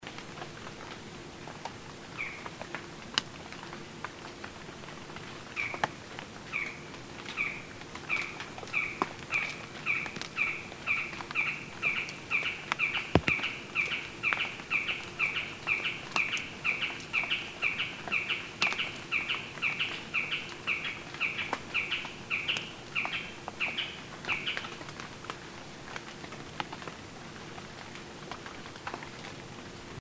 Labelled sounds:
Long-tailed Tapaculo (Scytalopus micropterus)
- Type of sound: song
- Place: Napo: "Estación Científica Guaycuyacu", ca. 3 km S Cosanga, Ecuador
- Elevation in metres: 2110
- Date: 2010-08-18 06:45